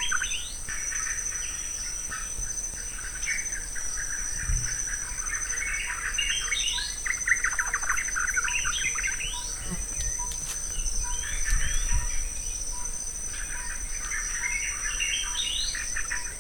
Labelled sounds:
Western Nicator (Nicator chloris)
- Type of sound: song